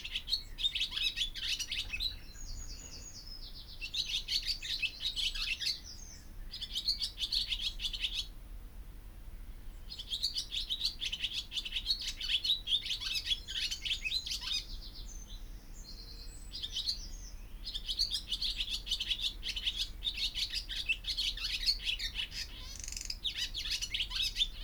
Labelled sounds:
Barn Swallow (Hirundo rustica)
- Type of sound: song